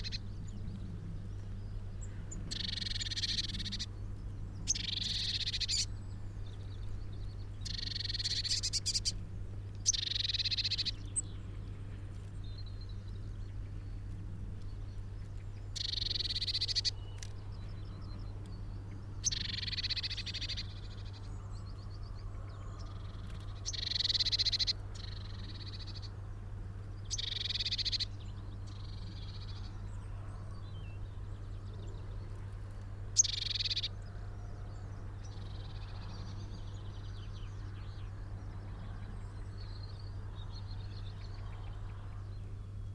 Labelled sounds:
Eurasian Blue Tit (Cyanistes caeruleus)
- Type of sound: call
- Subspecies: obscurus
- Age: adult
- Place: Ryedale District (near Helperthorpe), North Yorkshire, England, United Kingdom
- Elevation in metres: 80
- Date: 2021-03-18 07:16
- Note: Blue tit call ... dpa 4060s in parabolic to MixPre3 ... not edited ... background noise ... three birds